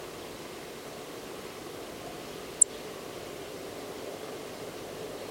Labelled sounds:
Song Thrush (Turdus philomelos)
- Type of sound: call, flight call, nocturnal flight call
- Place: Great Britain (near Meppershall), Central Bedfordshire, England, United Kingdom
- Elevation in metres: 70
- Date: 2020-11-05 01:46
- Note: Recorder runs all night in garden. No modification to recording, but 300Hz low-cut filter set on recorder. Very close and clear - uploaded as a decent example